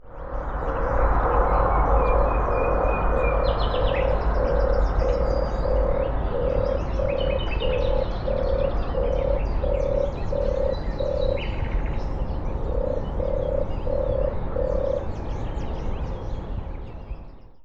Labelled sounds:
European Turtle Dove (Streptopelia turtur)
- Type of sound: song
- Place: Polanica-Zdrój, kłodzki, Województwo dolnośląskie, Poland
- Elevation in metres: 380
- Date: 2019-05-02 06:47